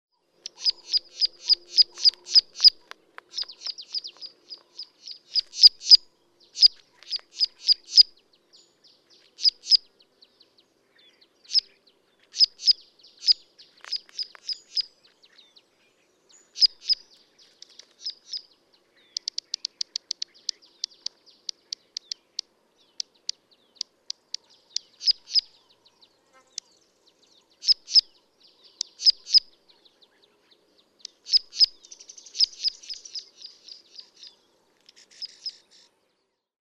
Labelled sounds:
Karoo Prinia (Prinia maculosa)
- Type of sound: song
- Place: Paarl Mountain area, Paarl, Western Cape, South Africa
- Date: 2017-09-17 08:30
- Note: Song and wing noise